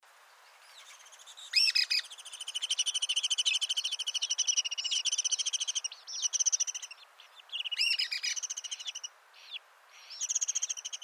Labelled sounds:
Cliff Flycatcher (Hirundinea ferruginea)
- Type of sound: begging call, call
- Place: San Martin: Abra Patricia, Peru
- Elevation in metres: 1800
- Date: 2015-06-23 10:00
- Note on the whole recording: calls from adult bird and fledglings begging from nest